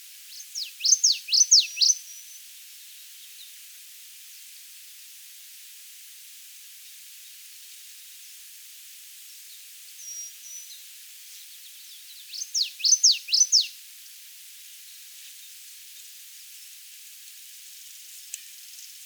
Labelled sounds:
Common Yellowthroat (Geothlypis trichas)
- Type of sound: song
- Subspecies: modesta
- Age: adult
- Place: Topolobampo, Ahome, Sinaloa, Mexico
- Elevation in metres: 40
- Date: 2020-07-02 07:00